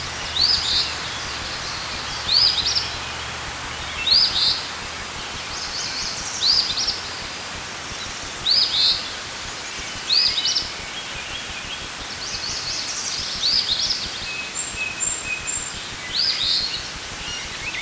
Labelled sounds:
Eastern Phoebe (Sayornis phoebe)
- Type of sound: song